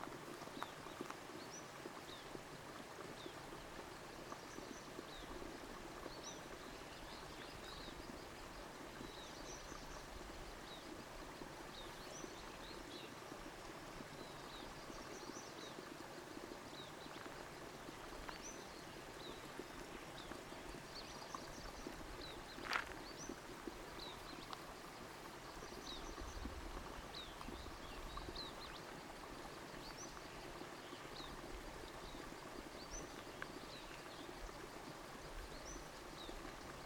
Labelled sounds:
American Dusky Flycatcher (Empidonax oberholseri)
- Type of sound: call, odd "doo-hic" call
- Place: Stove Prairie, Larimer County, Colorado, United States
- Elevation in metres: 2300
- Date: 2016-06-22 06:40